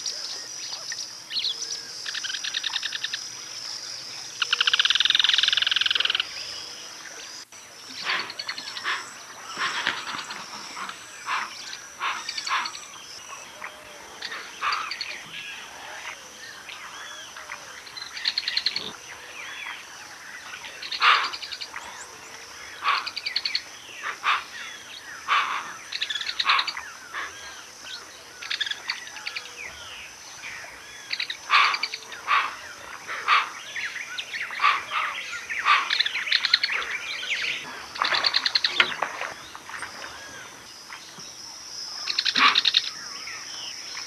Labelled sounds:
Yellow-chinned Spinetail (Certhiaxis cinnamomeus)